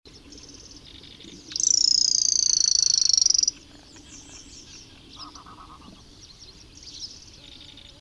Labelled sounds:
Pallas's Grasshopper Warbler (Helopsaltes certhiola)
- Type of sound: call
- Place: Chuluunkhoroot, Dornod, Mongolia
- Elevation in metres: 650
- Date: 2015-06-19 07:00